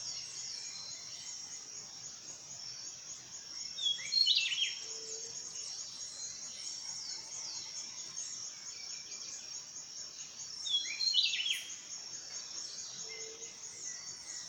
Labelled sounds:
Rufous-breasted Wren (Pheugopedius rutilus)
- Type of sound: song